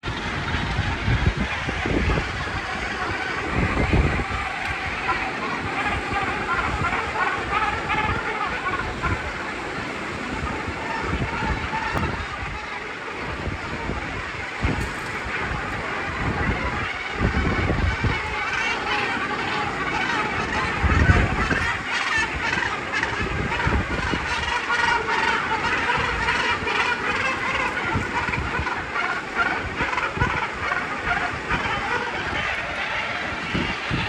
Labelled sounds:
Cape Gannet (Morus capensis)
- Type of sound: call
- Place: Cederberg Municipality (near Lambert's Bay), West Coast District Municipality, Western Cape, South Africa
- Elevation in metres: 0
- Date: 2023-12-26 14:30